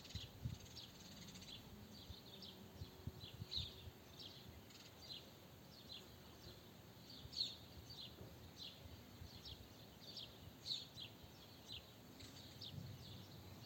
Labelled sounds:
House Sparrow (Passer domesticus)
- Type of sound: call